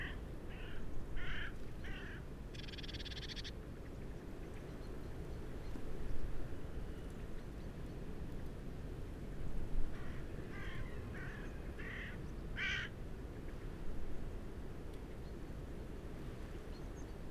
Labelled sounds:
Eurasian Blue Tit (Cyanistes caeruleus)
- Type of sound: call
- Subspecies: obscurus
- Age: adult
- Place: Ryedale District (near West Heslerton), North Yorkshire, England, United Kingdom
- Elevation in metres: 170
- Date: 2020-10-26 06:33